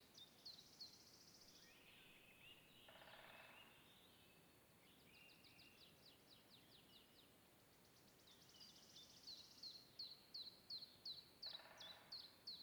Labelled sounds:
Common Chiffchaff (Phylloscopus collybita)
- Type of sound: song
- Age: adult
- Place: Dubrava, Brescki rajon, Brest Region, Belarus
- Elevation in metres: 160
- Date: 2016-05-02 09:38